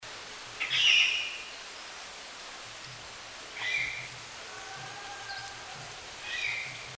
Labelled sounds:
Alexandrine Parakeet (Psittacula eupatria)
- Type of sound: call, song
- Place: Wildgrass Lodge, Golaghat, Assam, India
- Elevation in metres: 90
- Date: 2012-11-24 11:30
- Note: Bird perched on bamboo behind the lodge